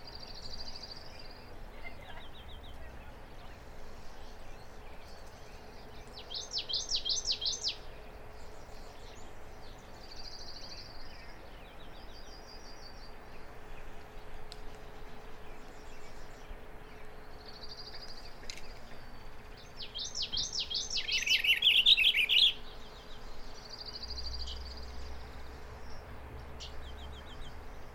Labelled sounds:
Common Yellowthroat (Geothlypis trichas)
- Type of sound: song